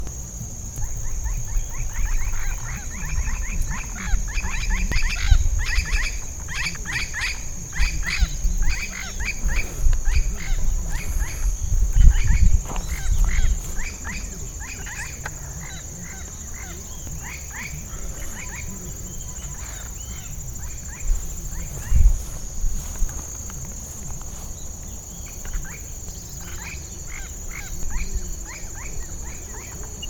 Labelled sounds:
Orange-winged Amazon (Amazona amazonica)
- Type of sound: duet, flight call, song
- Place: Foz do rio Sucupira, Porto Franco, Maranhão, Brazil
- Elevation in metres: 140
- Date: 2023-07-07 8:15